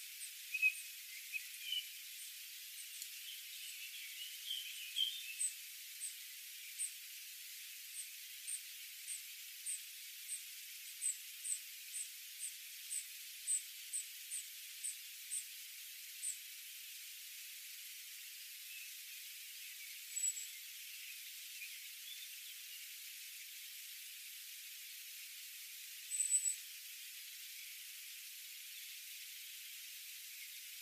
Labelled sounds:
Common Firecrest (Regulus ignicapilla)